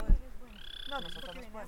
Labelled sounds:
Pale-bellied Tapaculo (Scytalopus griseicollis)
- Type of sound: song
- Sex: male
- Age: adult
- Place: Reserva Guaquira, Vereda Pueblo Nuevo, Ubaque, Cundinamarca, Colombia
- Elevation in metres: 2800
- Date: 2020-01-06 15:30